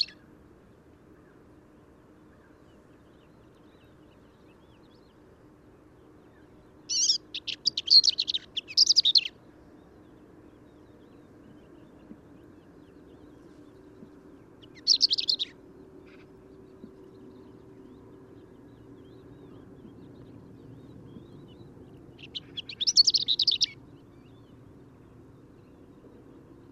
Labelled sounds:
Greater Short-toed Lark (Calandrella brachydactyla)
- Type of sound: song